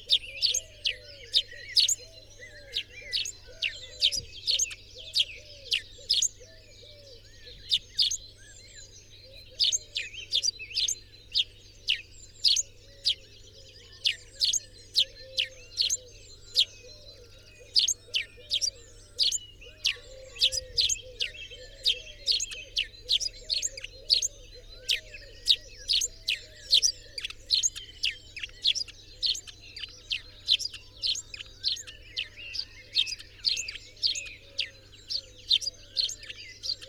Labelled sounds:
Eurasian Tree Sparrow (Passer montanus)
- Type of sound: call